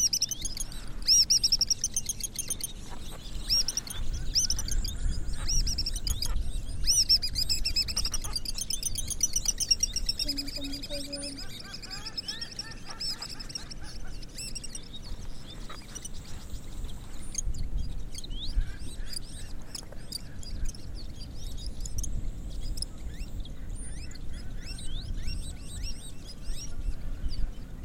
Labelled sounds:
Rock Pratincole (Glareola nuchalis)